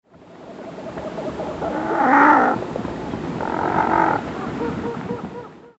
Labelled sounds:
Rosy-billed Pochard (Netta peposaca)
- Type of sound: call
- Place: San Enrique, 25 de Mayo, Buenos Aires, Argentina
- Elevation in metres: 25
- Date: 2001-10-20